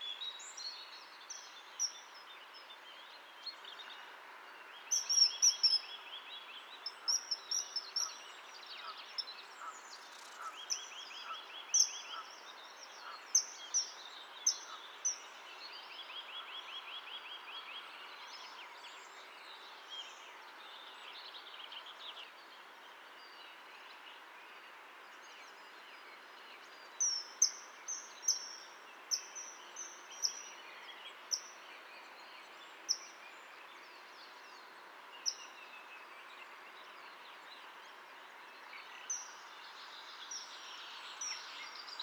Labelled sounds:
Common Kingfisher (Alcedo atthis)